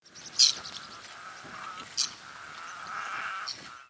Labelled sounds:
Whiskered Tern (Chlidonias hybrida)
- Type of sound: call
- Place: Sungai Raya, Kabupaten Aceh Timur, Aceh, Indonesia
- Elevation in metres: 0
- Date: 2019-10-20 11:00